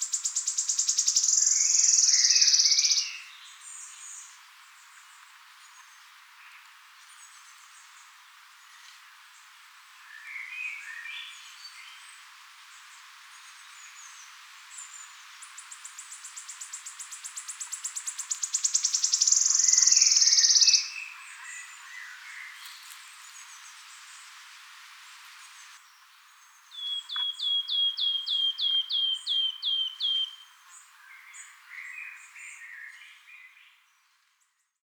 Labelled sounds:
Wood Warbler (Phylloscopus sibilatrix)
- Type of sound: song